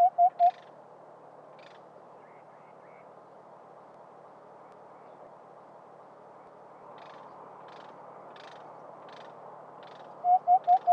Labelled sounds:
Red-fronted Barbet (Tricholaema diademata)
- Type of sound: song